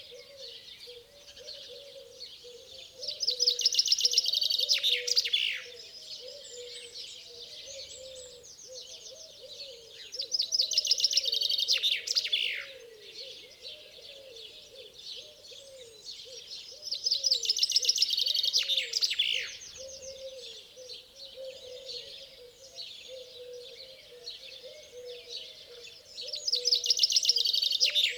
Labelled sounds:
Common Chaffinch (Fringilla coelebs)
- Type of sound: song